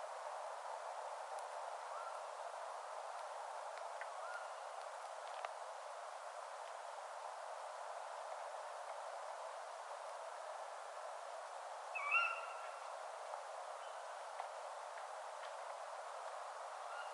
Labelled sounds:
Tawny Owl (Strix aluco)
- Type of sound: call